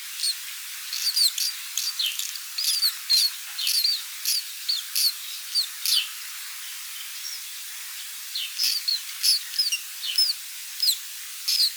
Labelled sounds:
House Sparrow (Passer domesticus)
- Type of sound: begging call
- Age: juvenile
- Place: Saintes-Maries-de-la-Mer, Bouches-du-Rhône, Provence-Alpes-Côte d'Azur, France
- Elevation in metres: 0
- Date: 2017-05-26 14:00